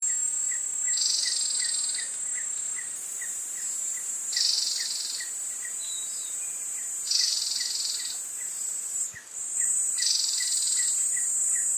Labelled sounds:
Scalloped Antbird (Myrmoderus ruficauda)
- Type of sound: alarm call
- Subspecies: soror
- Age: adult
- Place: ESEC de Murici, Murici-AL, Alagoas, Brazil
- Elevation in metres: 600
- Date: 2022-01-12 10:22